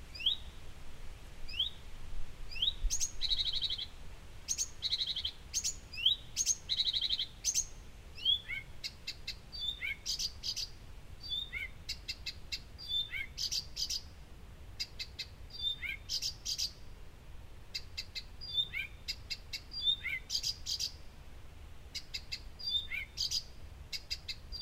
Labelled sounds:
Blyth's Reed Warbler (Acrocephalus dumetorum)
- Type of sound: song